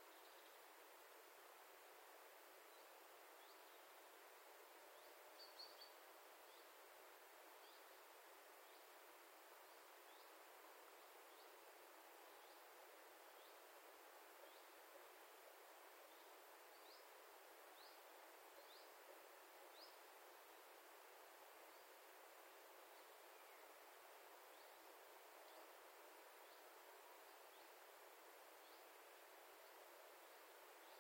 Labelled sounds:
Common Chiffchaff (Phylloscopus collybita)
- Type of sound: call